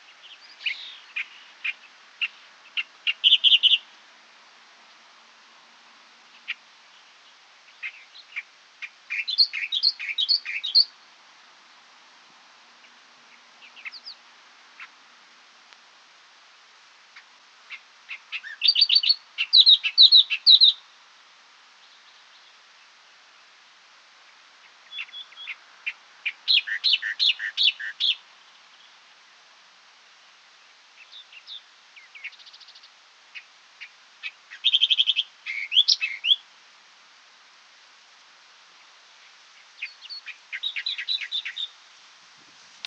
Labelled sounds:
Australian Reed Warbler (Acrocephalus australis)
- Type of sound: song